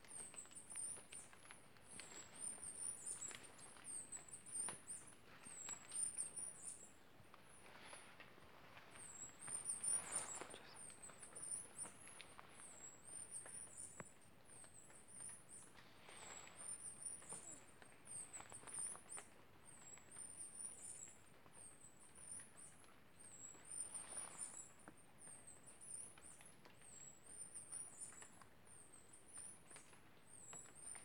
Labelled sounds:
Chestnut-capped Brushfinch (Arremon brunneinucha)
- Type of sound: song